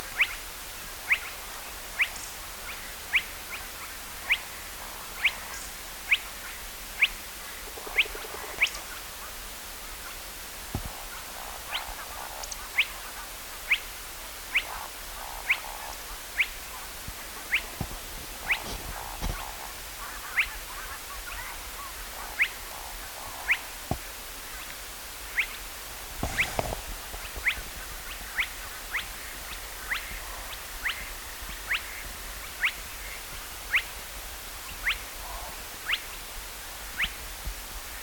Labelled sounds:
Spotted Crake (Porzana porzana)
- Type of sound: call
- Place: Katthammarsvik, Gotland, Gotlands län, Sweden
- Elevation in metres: 0
- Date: 2018-05-21 21:30